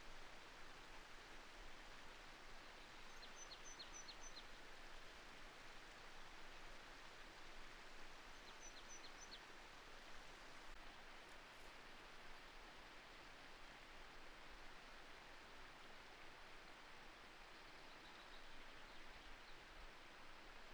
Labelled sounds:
Marsh Tit (Poecile palustris)